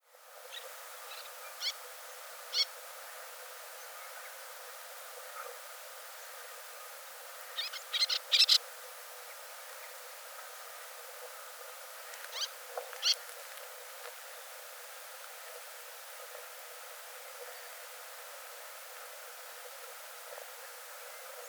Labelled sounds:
Little Tern (Sternula albifrons)
- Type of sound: call, flight call
- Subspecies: albifrons
- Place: King's Lynn and West Norfolk District (near Hunstanton), Norfolk, England, United Kingdom
- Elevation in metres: 0
- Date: 2023-05-07 17:00